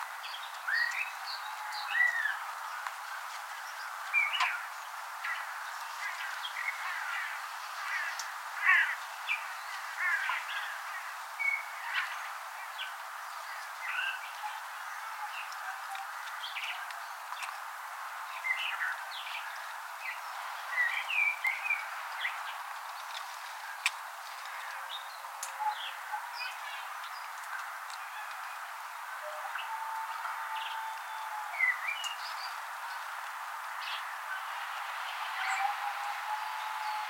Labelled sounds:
Common Blackbird (Turdus merula)
- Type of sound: call
- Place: Augsburg, Vogelmauer 13, Germany
- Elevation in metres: 480
- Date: 2016-01-16 08:00
- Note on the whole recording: "subsong & ground-predator call" -- in city-habitat; on my balcony...to neighbors-gardens -- sound was trapped